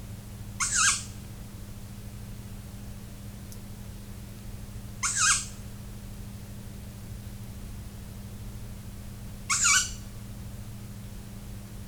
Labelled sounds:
Tawny Owl (Strix aluco)
- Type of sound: begging call